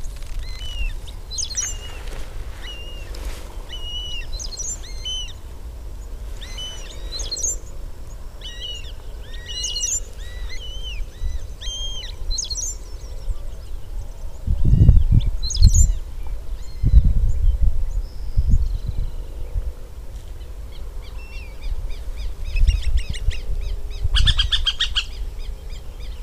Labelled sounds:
Long-winged Harrier (Circus buffoni)